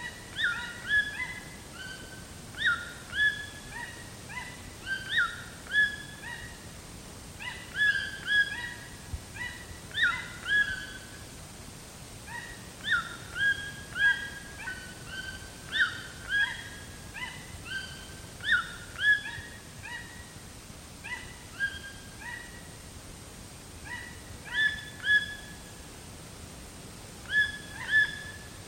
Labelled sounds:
White-throated Toucan (Ramphastos tucanus)
- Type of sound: song